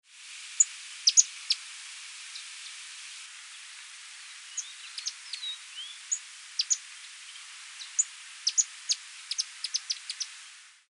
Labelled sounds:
White-bellied Tyrannulet (Serpophaga munda)
- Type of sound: song
- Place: Santivaðez, Cochabamba, Bolivia
- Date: 2000-09-24